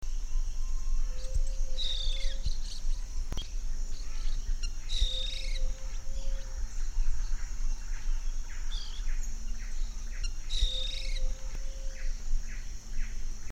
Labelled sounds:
White-bellied Parrot (Pionites leucogaster)
- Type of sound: song
- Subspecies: leucogaster
- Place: Itaituba, Para, Brazil
- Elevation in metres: 180
- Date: 2011-12-03 12:30